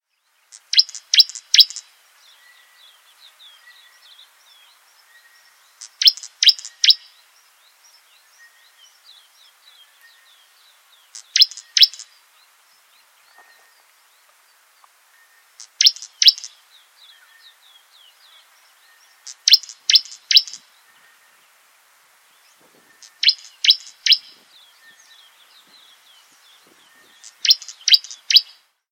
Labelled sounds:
Green-backed Camaroptera (Camaroptera brachyura)
- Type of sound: song
- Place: Makana Local Municipality (near Kings Heights), Western District, Eastern Cape, South Africa
- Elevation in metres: 220
- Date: 2021-10-16 10:07
- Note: Calling from riverine bush